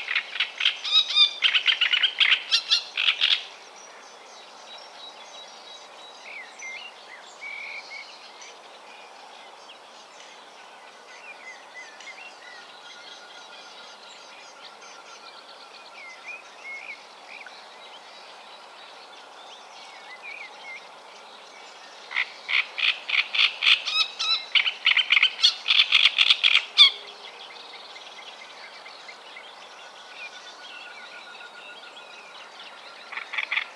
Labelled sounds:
Great Reed Warbler (Acrocephalus arundinaceus)
- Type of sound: song